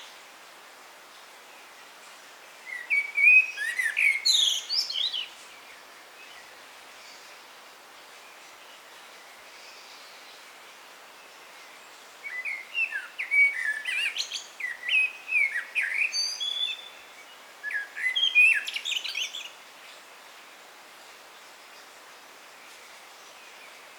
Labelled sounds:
Common Blackbird (Turdus merula)
- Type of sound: song